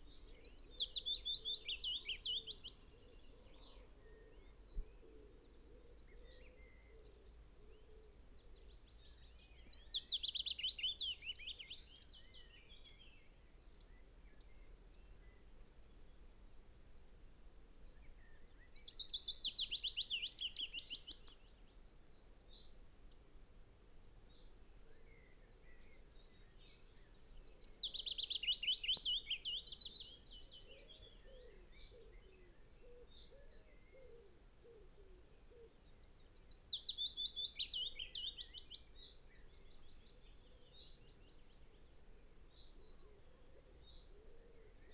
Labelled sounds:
Willow Warbler (Phylloscopus trochilus)
- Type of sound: song